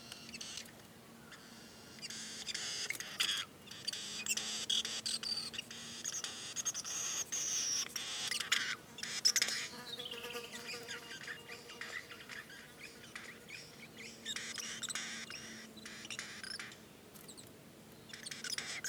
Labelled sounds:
Regent Bowerbird (Sericulus chrysocephalus)